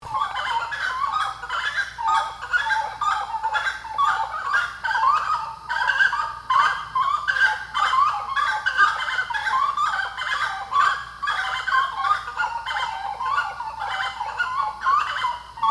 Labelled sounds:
Grey-cowled Wood Rail (Aramides cajaneus)
- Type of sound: duet, song
- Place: Aymara Lodge, Poconé, Mato Grosso, Brazil
- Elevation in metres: 130
- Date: 2023-09-16 02:00
- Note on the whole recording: From lodge grounds in forest near river, about 20m away